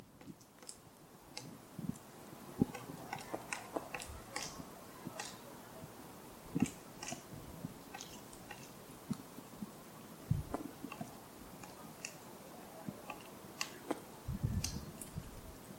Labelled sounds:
Black Woodpecker (Dryocopus martius)
- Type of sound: pecking at an alder-tree
- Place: Ostholstein (near Ahrensbök), Schleswig-Holstein, Germany
- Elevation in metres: 10
- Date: 2018-12-28 11:00
- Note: take with iphone ligthly highpassfilter sounds of pecking for food it was looking for food at an alder-tree